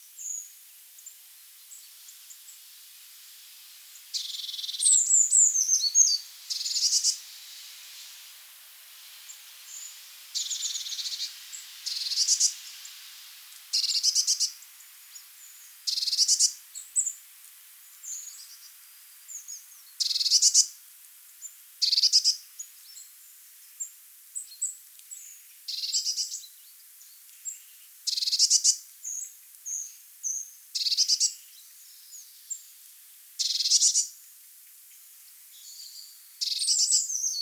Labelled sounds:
Eurasian Blue Tit (Cyanistes caeruleus)